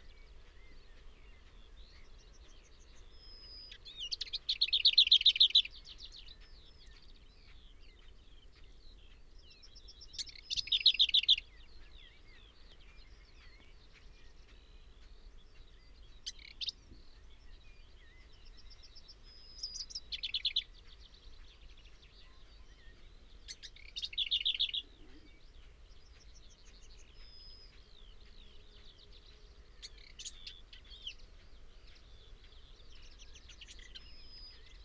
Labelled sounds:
Lesser Whitethroat (Curruca curruca)
- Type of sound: song